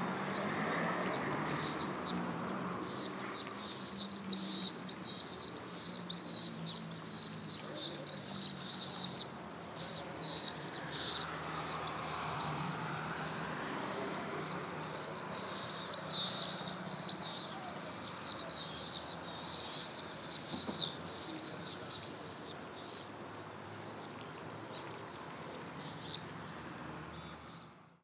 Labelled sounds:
Pallid Swift (Apus pallidus)
- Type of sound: flight call